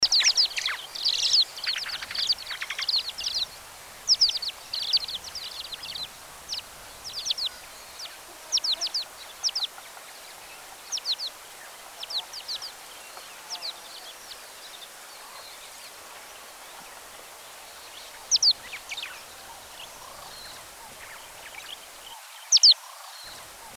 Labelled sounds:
Chestnut-headed Sparrow-Lark (Eremopterix signatus)
- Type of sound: call
- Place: Buffalo Springs NP, Kenya
- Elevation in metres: 900
- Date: 2018-11-16 11:07